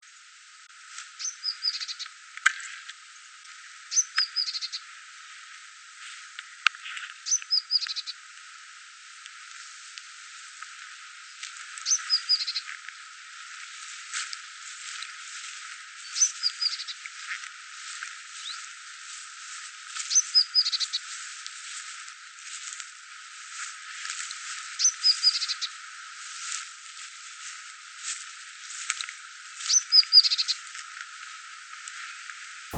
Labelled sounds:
Azure Tit (Cyanistes cyanus)
- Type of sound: song
- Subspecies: flavipectus
- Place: Tulkibas, South Kazakhstan, Kazakhstan
- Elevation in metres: 1900
- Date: 2014-05-14 04:30